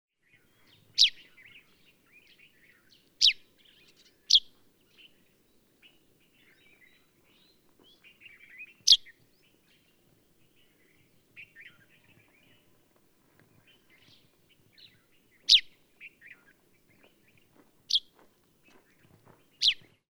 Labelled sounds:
Yellow-throated Sparrow (Gymnoris xanthocollis)
- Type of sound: call
- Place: Kodiyat, Udaipur, Rajasthan, India
- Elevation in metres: 800
- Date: 2019-02-27 09:15